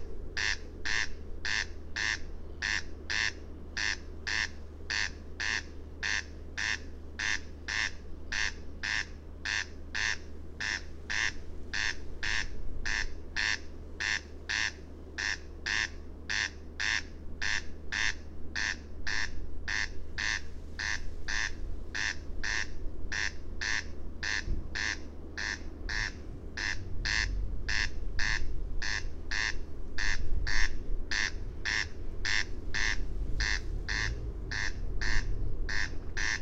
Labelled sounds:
Corn Crake (Crex crex)
- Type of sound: song